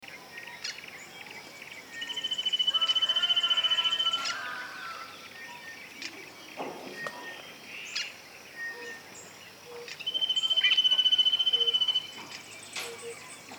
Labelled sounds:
Trilling Cisticola (Cisticola woosnami)
- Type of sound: song
- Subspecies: woosnami
- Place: Maasai Education Centre, Narok County, Kenya
- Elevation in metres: 1900
- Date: 2017-03-25 08:20